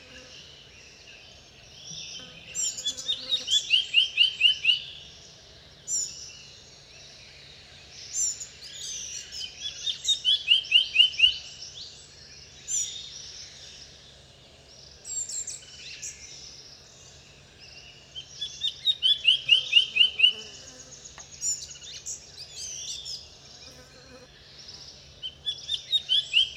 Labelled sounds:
Black-headed Cuckooshrike (Lalage melanoptera)